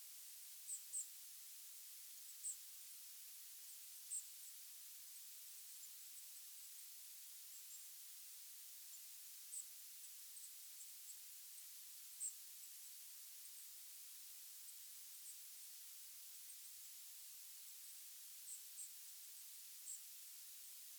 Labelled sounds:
Goldcrest (Regulus regulus)